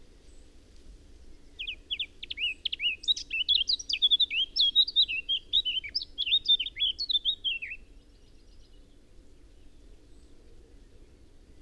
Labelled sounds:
Eurasian Blackcap (Sylvia atricapilla)
- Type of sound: song